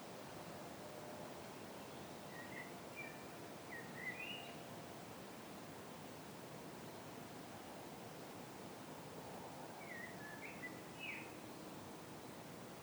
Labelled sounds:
Common Blackbird (Turdus merula)
- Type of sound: song